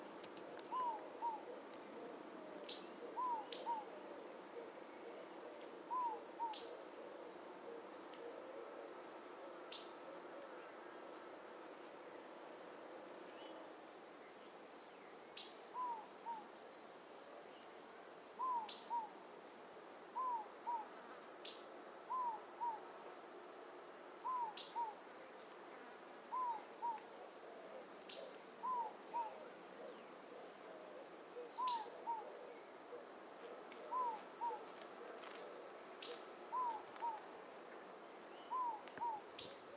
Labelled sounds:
Inca Dove (Columbina inca)
- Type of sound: song
- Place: Cibola Valley Conservation Area, La Paz County, Arizona, United States
- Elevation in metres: 70
- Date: 2014-08-19 07:55
- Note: Natural intervals